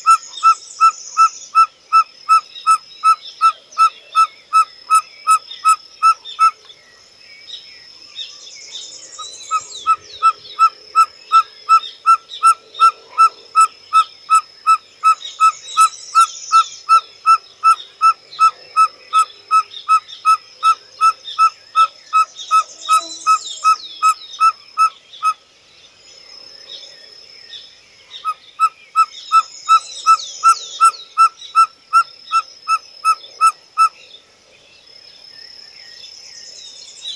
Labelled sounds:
Ferruginous Pygmy Owl (Glaucidium brasilianum)
- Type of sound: song